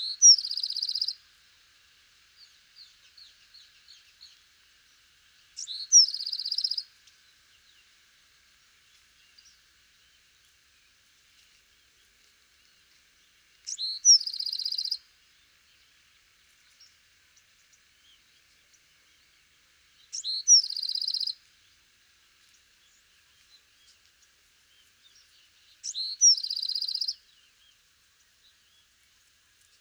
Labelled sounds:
Bewick's Wren (Thryomanes bewickii)
- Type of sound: song